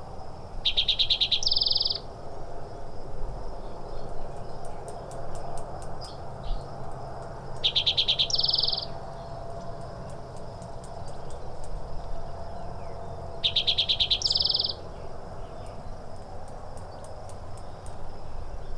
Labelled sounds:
Spotted Towhee (Pipilo maculatus)
- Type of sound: song